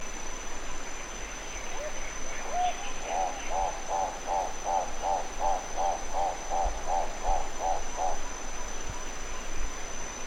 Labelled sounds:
Black-billed Turaco (Tauraco schuettii)
- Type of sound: song
- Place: Itombwe Mountains, Kangala Forest, Congo (Democratic Republic)
- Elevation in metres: 2450
- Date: 2012-04-12